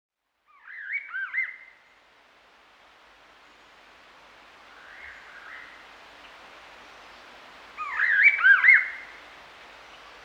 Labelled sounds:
Silver-eared Laughingthrush (Trochalopteron melanostigma)
- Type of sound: song
- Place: Doi Inthanon, Thailand
- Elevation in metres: 3000